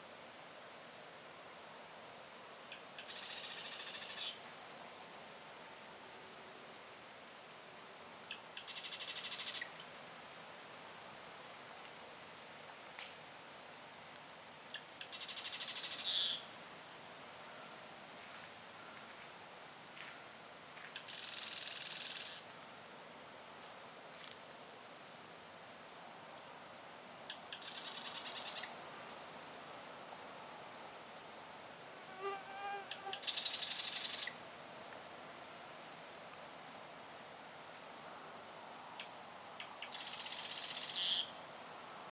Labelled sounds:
Marsh Wren (Cistothorus palustris)
- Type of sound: song